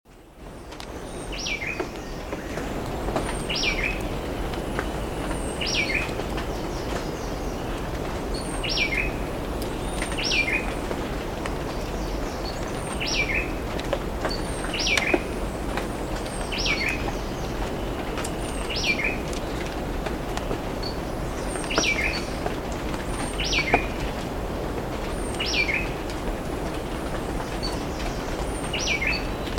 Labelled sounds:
Grey-breasted Wood Wren (Henicorhina leucophrys)
- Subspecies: leucophrys
- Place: PNN Cueva de los Guácharos, Colombia
- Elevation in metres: 1810
- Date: 2001-01-11